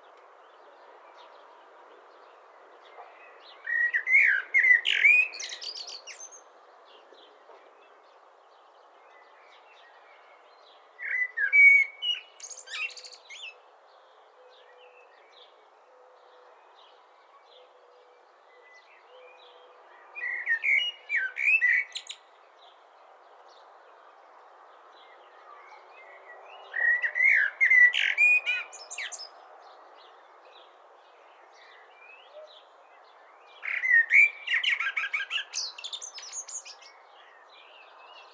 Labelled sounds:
Common Blackbird (Turdus merula)
- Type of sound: song